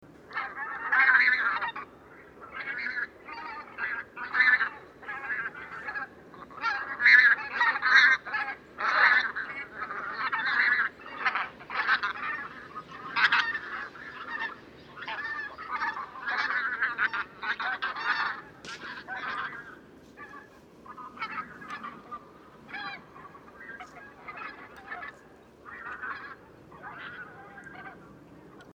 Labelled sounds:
Tundra Bean Goose (Anser serrirostris)
- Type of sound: flight call
- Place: Kalmthoutse Heide (Noord), Antwerpen, Belgium
- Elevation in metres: 20
- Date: 2018-02-17